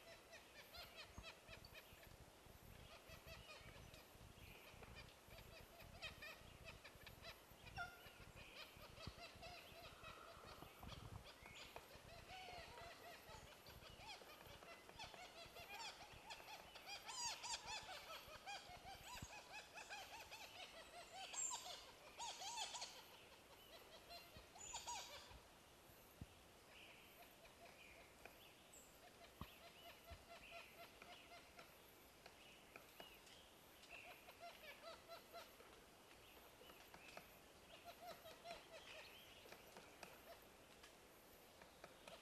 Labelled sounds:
Magellanic Woodpecker (Campephilus magellanicus)
- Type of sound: drumming